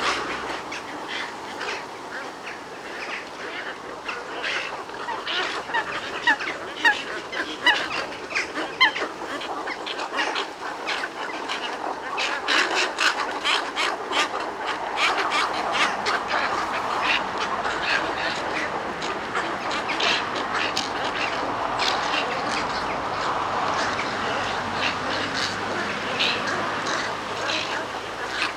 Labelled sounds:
Western Cattle Egret (Bubulcus ibis)